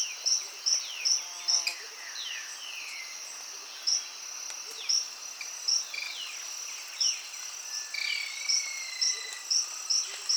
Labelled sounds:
Acre Tody-Tyrant (Hemitriccus cohnhafti)